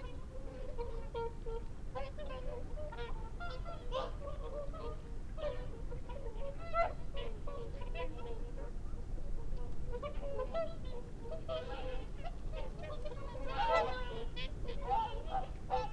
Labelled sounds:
Whooper Swan (Cygnus cygnus)